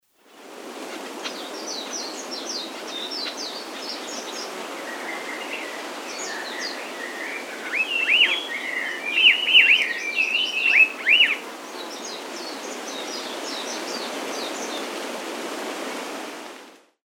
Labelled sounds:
Kauai Elepaio (Chasiempis sclateri)
- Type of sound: call, song
- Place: Alaka'i Swamp trail, Kaua'i, Hawaii, United States
- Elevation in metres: 1100
- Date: 2017-04-03 12:00
- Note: Natural calls from a family group in native forest